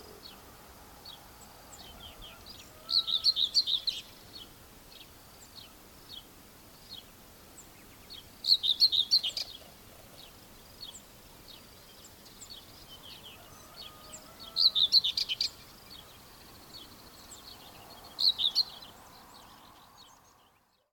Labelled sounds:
Common Whitethroat (Curruca communis)
- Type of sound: song